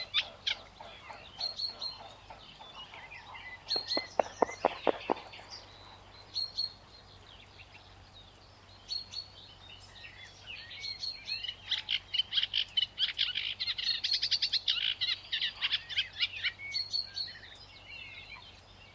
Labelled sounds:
Eurasian Reed Warbler (Acrocephalus scirpaceus)
- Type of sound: song